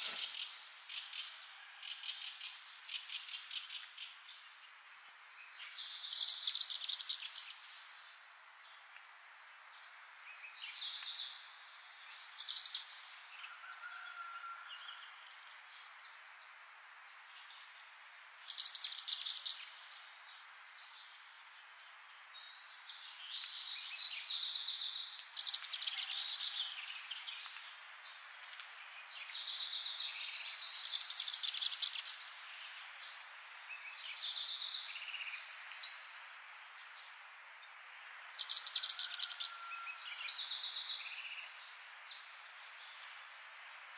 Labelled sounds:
Black-throated Flowerpiercer (Diglossa brunneiventris)
- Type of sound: song